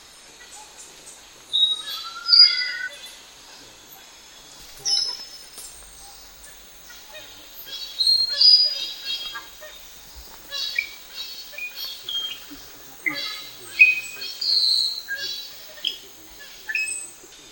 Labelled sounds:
Coleto (Sarcops calvus)
- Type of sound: song
- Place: PICOP, Bislig, Mindanao, Philippines
- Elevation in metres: 160
- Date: 2015-01-24 08:00